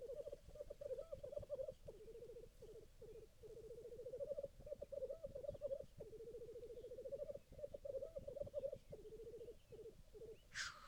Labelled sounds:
Black Grouse (Lyrurus tetrix)